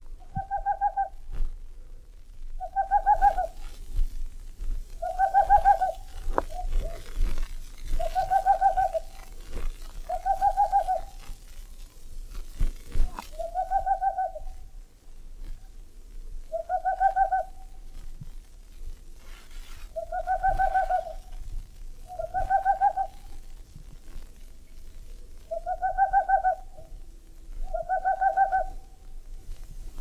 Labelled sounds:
Boreal Owl (Aegolius funereus)
- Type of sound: song
- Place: Taberg station, Jönköping, Jönköpings län, Sweden
- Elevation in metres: 220
- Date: 2016-03-12 21:00
- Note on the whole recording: Some problem with H5 need a new mic.head, this one noisy